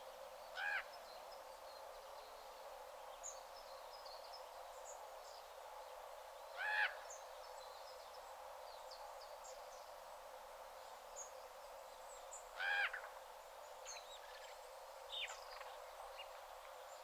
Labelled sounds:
Eurasian Jay (Garrulus glandarius)